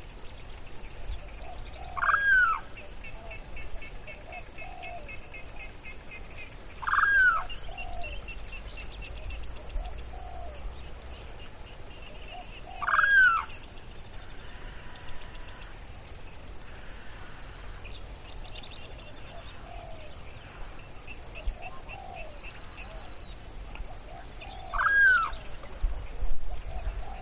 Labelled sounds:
Sarus Crane (Antigone antigone)
- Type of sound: call